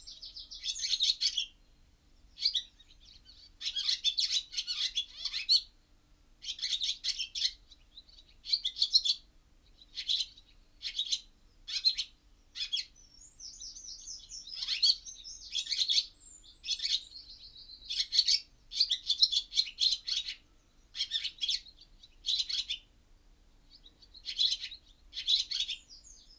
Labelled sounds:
Barn Swallow (Hirundo rustica)
- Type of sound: song